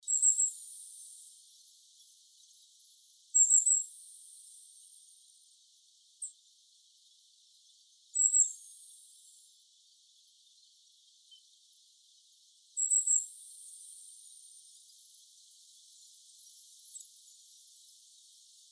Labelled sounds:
Golden-crowned Kinglet (Regulus satrapa)
- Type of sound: song
- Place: Bald Mountain Park, South RA, Oakland County, MI, United States
- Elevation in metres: 280
- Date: 2015-10-15 09:00